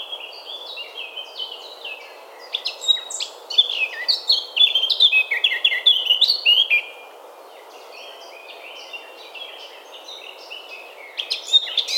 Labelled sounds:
Eurasian Blackcap (Sylvia atricapilla)
- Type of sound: song